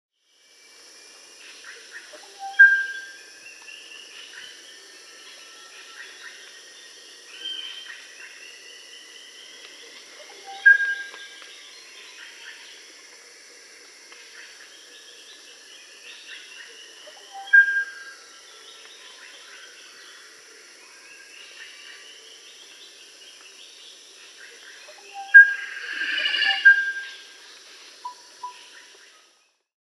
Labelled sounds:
Malayan Black Magpie (Platysmurus leucopterus)